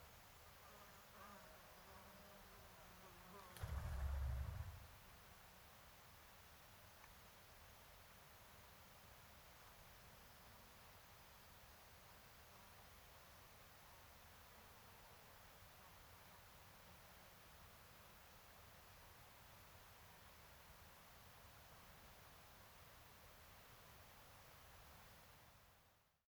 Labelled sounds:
White-rumped Swift (Apus caffer)